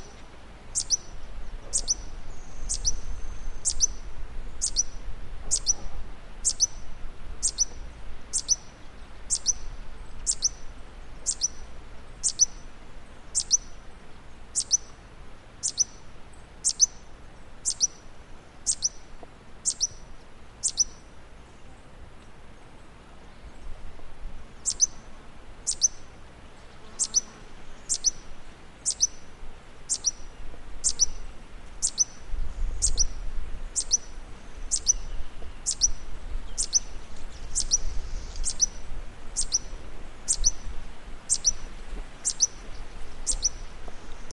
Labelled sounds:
Lesser Violetear (Colibri cyanotus)
- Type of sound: song